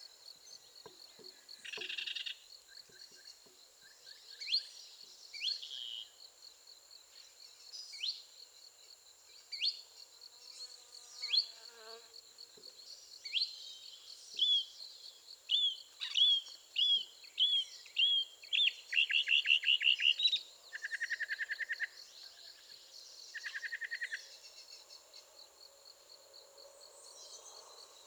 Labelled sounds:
Northern Mockingbird (Mimus polyglottos)